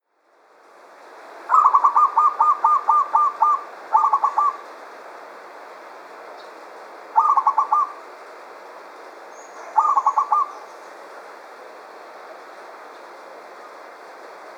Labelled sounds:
Zebra Dove (Geopelia striata)
- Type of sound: song
- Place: Bangkok, Krung Thep Maha Nakhon, Thailand
- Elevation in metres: 10
- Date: 2018-09-20 10:30